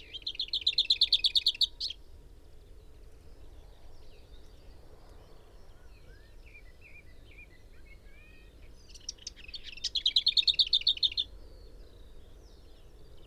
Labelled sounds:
Lesser Whitethroat (Curruca curruca)
- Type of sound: song